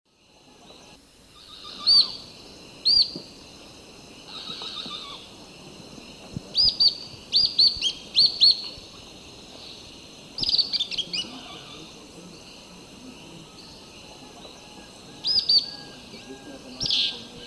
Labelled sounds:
Sulphury Flycatcher (Tyrannopsis sulphurea)
- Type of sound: call, song
- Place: Napo: 'Jatun Sacha Biological Station' area, right bank of Río Napo, Ecuador
- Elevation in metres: 400
- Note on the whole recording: Moore et al. 2013: Bird Sounds of Ecuador DVD 2 or more agitated birds. Edited